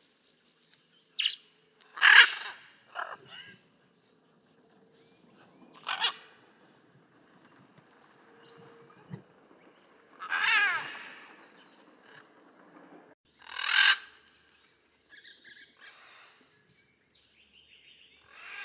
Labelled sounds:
Military Macaw (Ara militaris)
- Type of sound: call